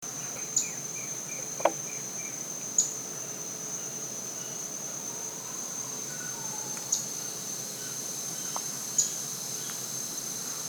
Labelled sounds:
Tropical Parula (Setophaga pitiayumi)
- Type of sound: call
- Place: Ipê - Belmonte, Bahia, Brazil
- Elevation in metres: 80
- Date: 2015-09-23 07:00
- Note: FCF01545 - Fonoteca Casa da Floresta